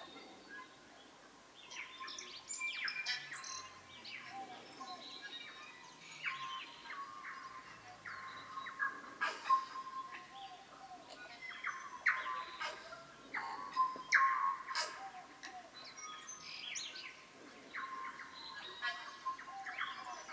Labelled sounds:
Tui (Prosthemadera novaeseelandiae)
- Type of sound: dawn song